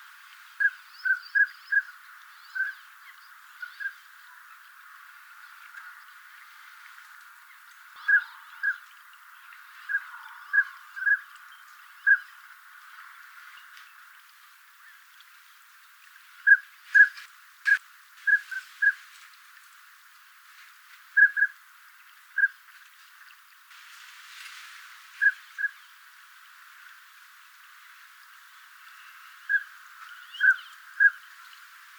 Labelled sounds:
Northern Pintail (Anas acuta)
- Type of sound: call
- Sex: male
- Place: Orbetello lagoon, Orbetello, Italy
- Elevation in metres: 0
- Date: 2012-02-12 11:00